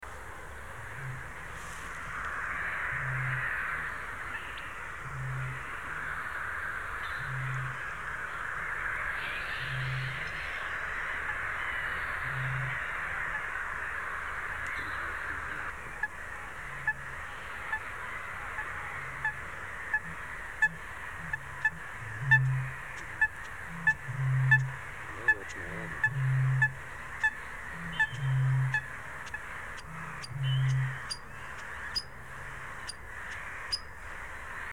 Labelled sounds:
Eurasian Bittern (Botaurus stellaris)
- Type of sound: Song
- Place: Hornborgarsjön, Västergötland, Sweden
- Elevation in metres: 0
- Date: 1992-04-08 23:00